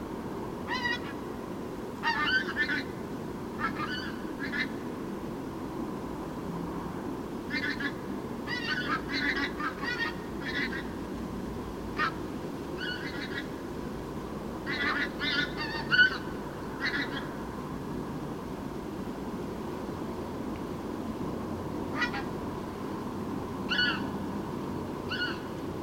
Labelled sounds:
Pink-footed Goose (Anser brachyrhynchus)
- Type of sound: nocturnal flight call